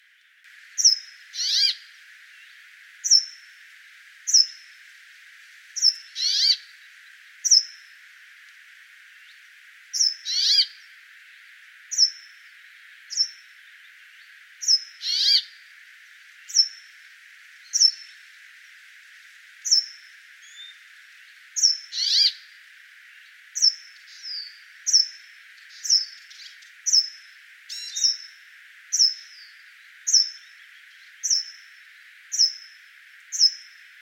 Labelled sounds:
Brambling (Fringilla montifringilla)
- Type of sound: alarm call
- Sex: male
- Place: Balsfjord kommune, Troms, Norway
- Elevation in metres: 30
- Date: 2014-07-11 06:00